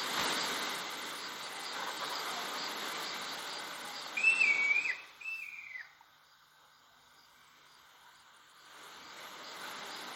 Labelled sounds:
Montane Nightjar (Caprimulgus poliocephalus)
- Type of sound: nocturnal flight call